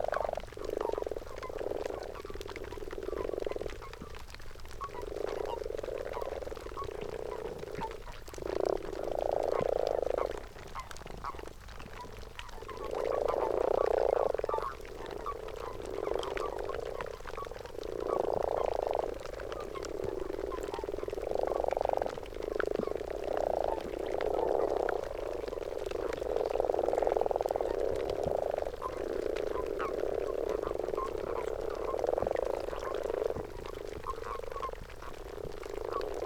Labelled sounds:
Common Frog (Rana temporaria)
- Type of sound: advertisement call